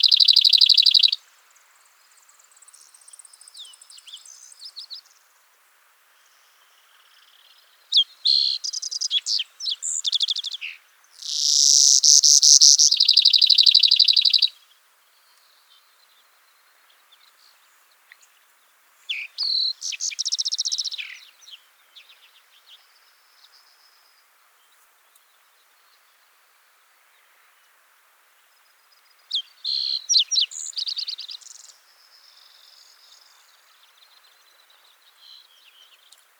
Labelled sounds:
Brewer's Sparrow (Spizella breweri)
- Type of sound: song